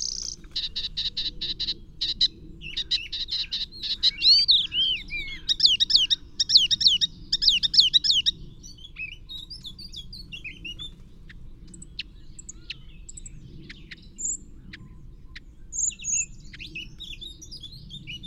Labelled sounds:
Icterine Warbler (Hippolais icterina)
- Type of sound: song